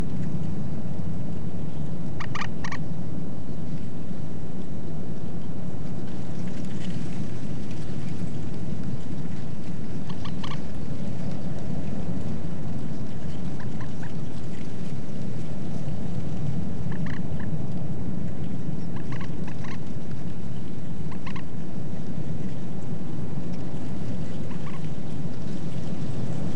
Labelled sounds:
Common Moorhen (Gallinula chloropus)
- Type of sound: nocturnal flight call
- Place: Tacumshane, Wexford, County Wexford, Ireland
- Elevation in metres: 0
- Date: 2022-05-19 02:00